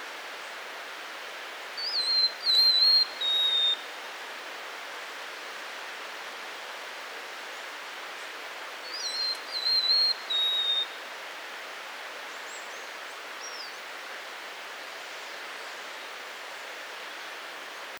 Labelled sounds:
Buff-breasted Mountain Tanager (Dubusia taeniata)
- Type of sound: song